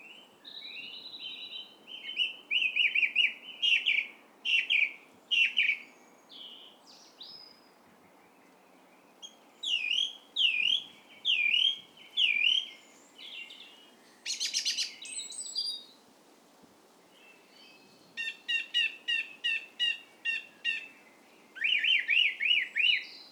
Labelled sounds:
Song Thrush (Turdus philomelos)
- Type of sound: song
- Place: Basildon District (near Billericay), Essex, England, United Kingdom
- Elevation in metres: 60
- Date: 2015-06-16 21:30
- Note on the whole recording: This was one of three singing close to me, though I couldn't see any of them!